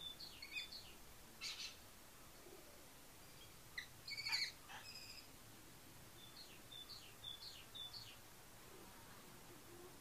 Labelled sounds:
Lesser Kestrel (Falco naumanni)